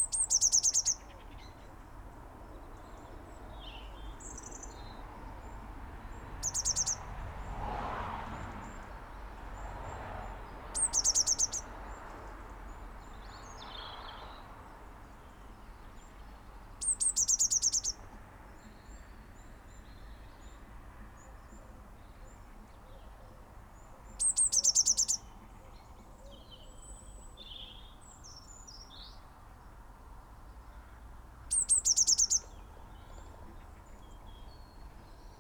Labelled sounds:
Eurasian Blue Tit (Cyanistes caeruleus)